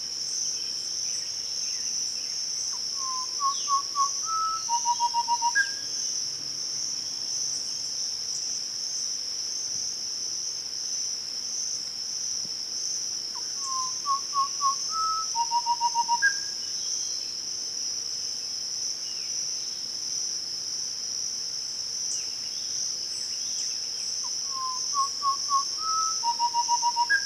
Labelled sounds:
Rufous-and-white Wren (Thryophilus rufalbus)
- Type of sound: song